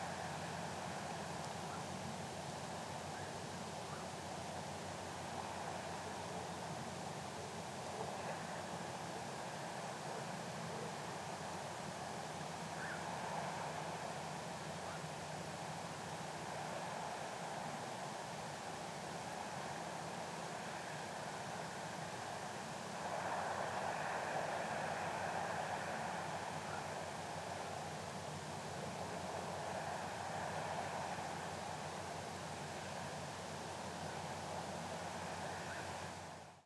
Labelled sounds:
Black-crowned Night Heron (Nycticorax nycticorax)
- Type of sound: nocturnal flight call